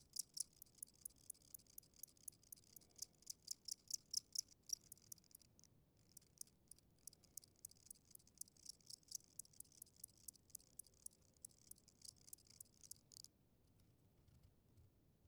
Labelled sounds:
Two-spotted Cricket (Gryllus bimaculatus)
- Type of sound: calling song